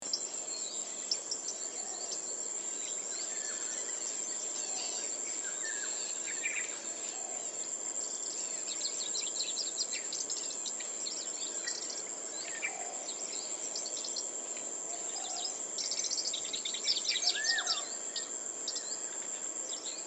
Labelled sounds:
Pallas's Grasshopper Warbler (Helopsaltes certhiola)
- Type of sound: call, song
- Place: Singapore Kranji Marshes, Singapore
- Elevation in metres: 10
- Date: 2017-01-09 07:30
- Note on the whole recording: in small reedbed (10m2) in small pond in marshland nature reserve. ticking calls interspersed with 3 short bursts of song